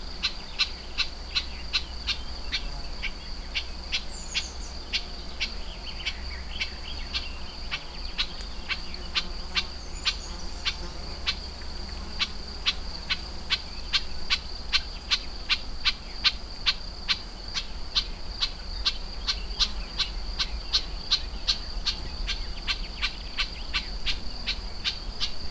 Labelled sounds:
Garden Warbler (Sylvia borin)